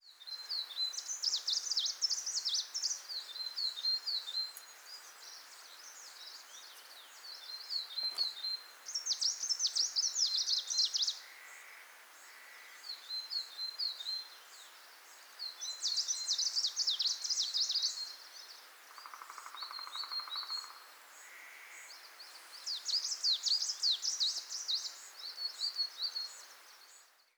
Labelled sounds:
Greenish Warbler (Phylloscopus trochiloides)
- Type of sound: song
- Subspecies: viridanus
- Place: Balshoye Almatinskyi Ozera and further down to Almaty, Kazakhstan
- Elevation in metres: 2600
- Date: 2023-06-13 07:30